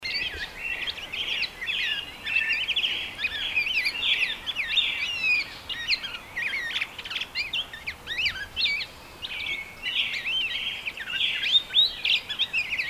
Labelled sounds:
Rose-breasted Grosbeak (Pheucticus ludovicianus)
- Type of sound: song
- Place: Knoxville, Tennessee, United States
- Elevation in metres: 100
- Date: 2012-04-25
- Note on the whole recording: A lone male singing from the top of a pine in my front yard, never heard a song complex from this species quite this long and complicated, it was quite silent like a subsong and this recording is amplified. Same bird as XC100122 and XC100124